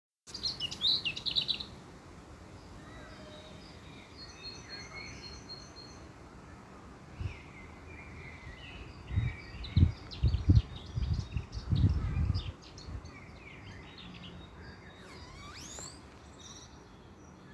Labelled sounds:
Lesser Whitethroat (Curruca curruca)
- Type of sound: subsong
- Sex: male
- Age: adult
- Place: Leeuwarden, Leeuwarden, Friesland, Netherlands
- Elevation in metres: 0
- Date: 2020-05-15 15:18